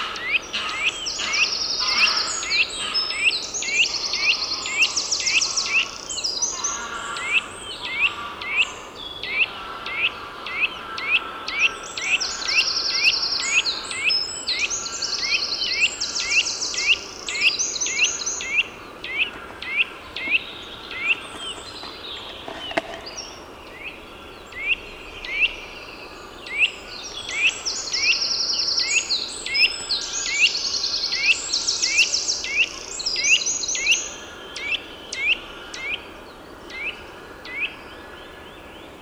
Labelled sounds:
Eurasian Nuthatch (Sitta europaea)
- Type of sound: call